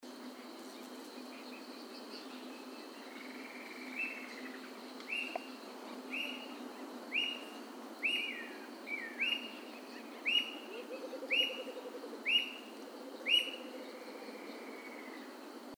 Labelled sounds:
Squirrel Cuckoo (Piaya cayana)
- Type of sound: song
- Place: Jardin Botanico Santa Cruz, Bolivia
- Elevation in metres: 400
- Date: 2008-09-08 10:30
- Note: Natural 'song' from an unseen bird in semi-deciduous Chiquitano woodland